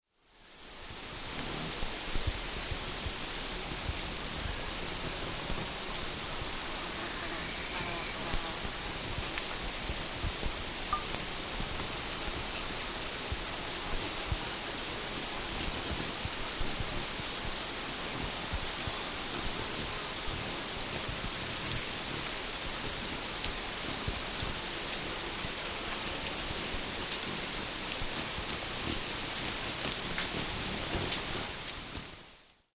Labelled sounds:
Bronze-olive Pygmy Tyrant (Pseudotriccus pelzelni)
- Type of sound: song
- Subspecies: pelzelni
- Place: Zamora-Chinchipe: Mirador, Cordillera del Condor, Ecuador
- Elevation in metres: 1300